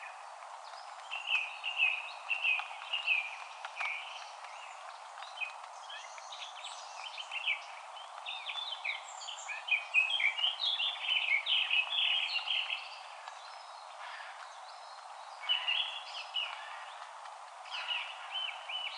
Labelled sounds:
Song Thrush (Turdus philomelos)
- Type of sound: song